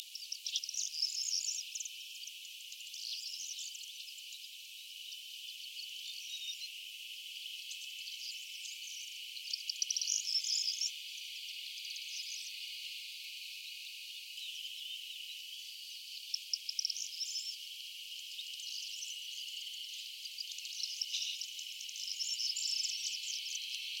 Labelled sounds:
Corn Bunting (Emberiza calandra)
- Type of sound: song
- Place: Canal Colector del Este, La Janda, Barbate, Spain
- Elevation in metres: 50
- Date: 2016-10-07 11:00